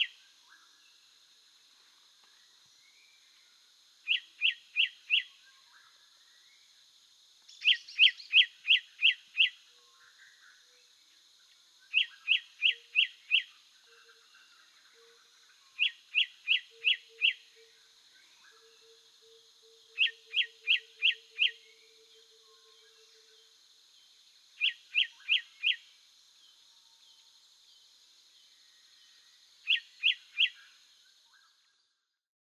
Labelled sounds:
Long-billed Forest Warbler (Artisornis moreaui)
- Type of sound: song